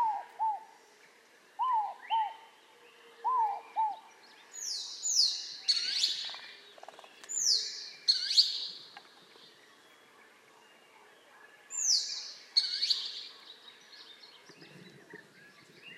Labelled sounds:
Inca Dove (Columbina inca)